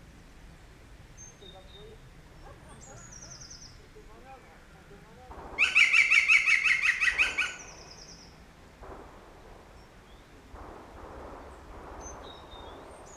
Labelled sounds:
European Green Woodpecker (Picus viridis)
- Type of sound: song